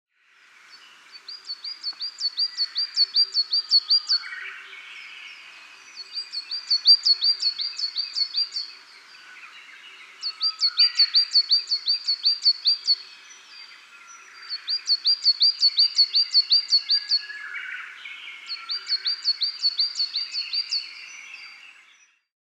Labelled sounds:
Coal Tit (Periparus ater)
- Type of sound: song
- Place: Oketo Lake forest, Hokkaido, Japan
- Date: 2015-06-02 7:00